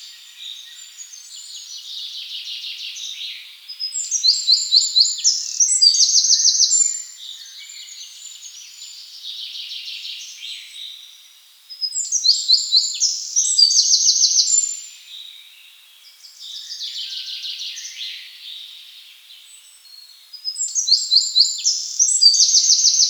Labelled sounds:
Eurasian Wren (Troglodytes troglodytes)
- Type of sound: song